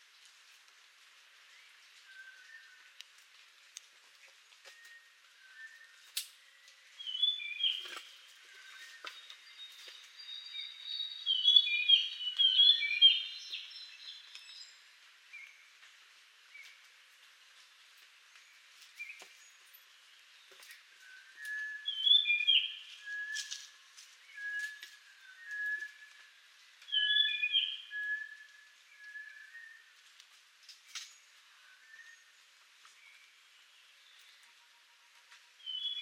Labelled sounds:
White-breasted Wood Wren (Henicorhina leucosticta)
- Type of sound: song